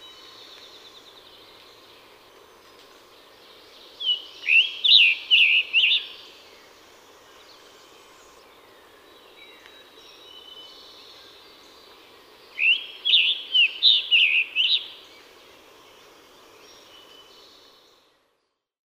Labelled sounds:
Scarlet Tanager (Piranga olivacea)
- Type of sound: song